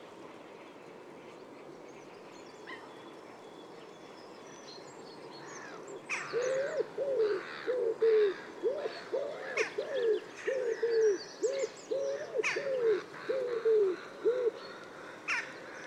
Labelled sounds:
Common Wood Pigeon (Columba palumbus)
- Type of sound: song